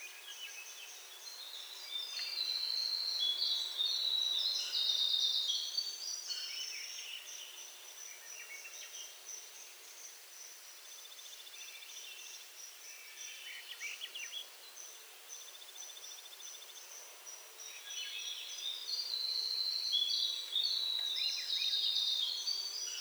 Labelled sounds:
Winter Wren (Troglodytes hiemalis)
- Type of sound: song